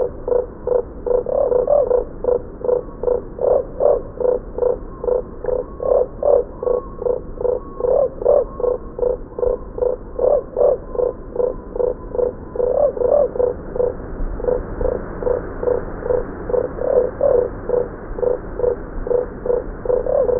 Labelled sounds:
Tanimbar Boobook (Ninox forbesi)
- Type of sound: song